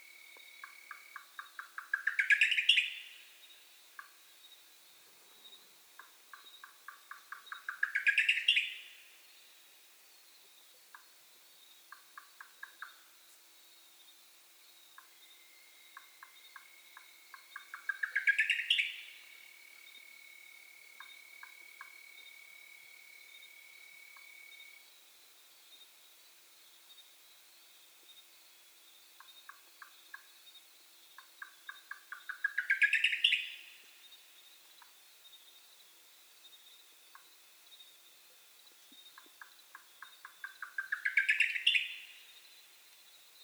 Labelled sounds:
Buff-collared Nightjar (Antrostomus ridgwayi)
- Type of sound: song